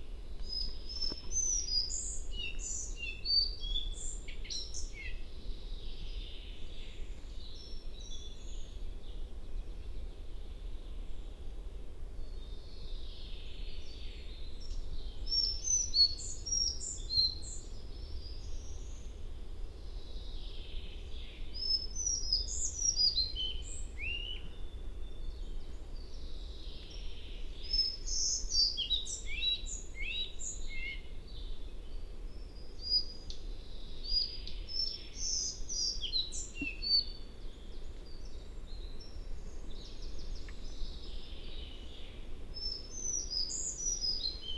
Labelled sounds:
Collared Flycatcher (Ficedula albicollis)